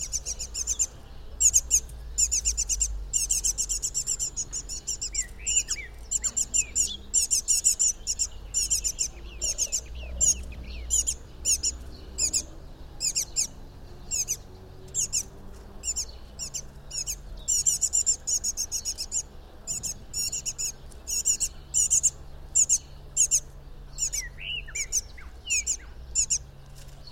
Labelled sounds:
Bronzed Cowbird (Molothrus aeneus)
- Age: juvenile
- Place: Oaxaca, San Augustin Etla, terreno de Golf, Mexico
- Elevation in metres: 1700
- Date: 2015-06-26 13:30
- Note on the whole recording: an young raise by Melozone albicollis beg its food to an adult Melozone, in the recording we can heard a note of this Melozone albicollis. Wildtronics